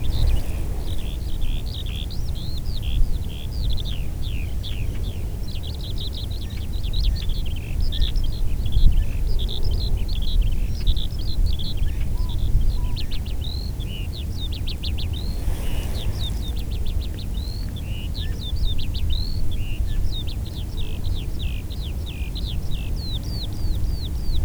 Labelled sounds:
Eurasian Skylark (Alauda arvensis)
- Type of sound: song